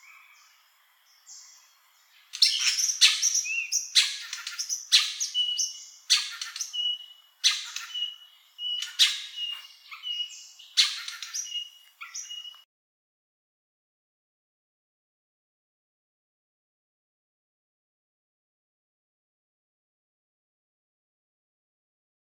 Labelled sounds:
Tooth-billed Bowerbird (Scenopoeetes dentirostris)